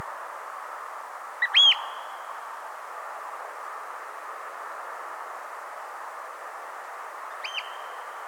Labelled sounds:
Eurasian Oystercatcher (Haematopus ostralegus)
- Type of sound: flight call
- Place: Maarn, Utrechtse Heuvelrug, Utrecht, Netherlands
- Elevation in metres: 10
- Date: 2018-04-18 00:30